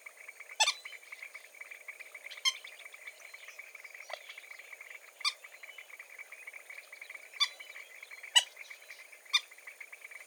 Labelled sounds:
Common Gallinule (Gallinula galeata)